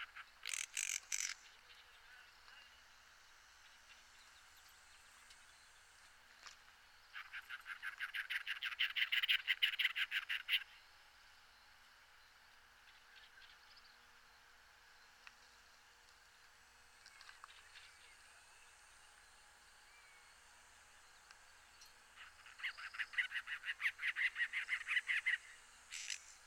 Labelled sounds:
Cactus Wren (Campylorhynchus brunneicapillus)
- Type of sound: call